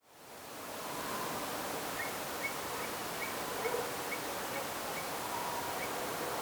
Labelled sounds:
Eurasian Stone-curlew (Burhinus oedicnemus)
- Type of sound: nocturnal flight call, song
- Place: Santa Maria, Mato Santo Espírito(near Tavira), Tavira, Faro, Portugal
- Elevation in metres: 30
- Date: 2020-03-11 00:38